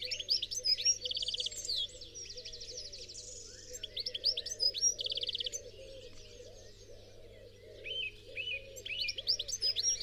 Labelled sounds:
European Goldfinch (Carduelis carduelis)